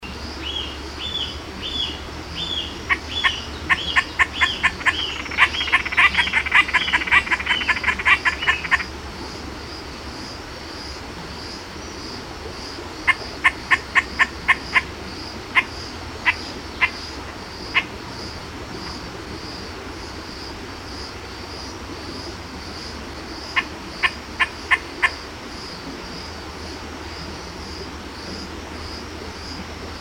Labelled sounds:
Henna-capped Foliage-gleaner (Clibanornis rectirostris)
- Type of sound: call, song
- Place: Pirapora, MG. Córrego dos Ovos, Brazil
- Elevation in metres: 500
- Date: 1999-12-16 16:42
- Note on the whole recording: humid gallery forest in caatinga - same two birds recorded in XC274310